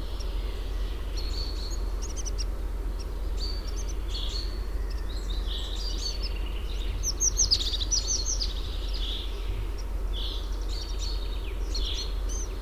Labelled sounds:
European Crested Tit (Lophophanes cristatus)